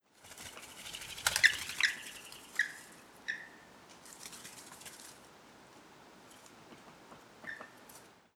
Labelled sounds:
Grey-headed Woodpecker (Picus canus)
- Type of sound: call
- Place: Stor-Bränntjärnmyran, Vindeln Municipality, Västerbottens län, Sweden
- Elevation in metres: 220
- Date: 2021-09-27 16:00
- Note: At baiting site